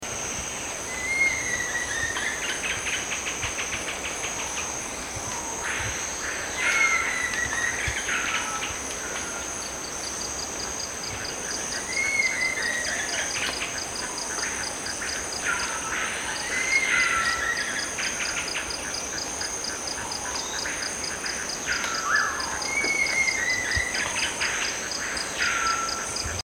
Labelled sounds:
Ocellated Woodcreeper (Xiphorhynchus ocellatus)
- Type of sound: song
- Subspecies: beauperthuysii
- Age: adult
- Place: Cirandeira Bela, Manacapuru, Amazonas, Brazil
- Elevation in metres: 20
- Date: 2020-07-23 07:00